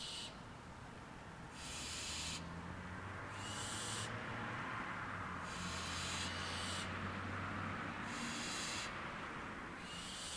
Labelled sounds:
Western Barn Owl (Tyto alba)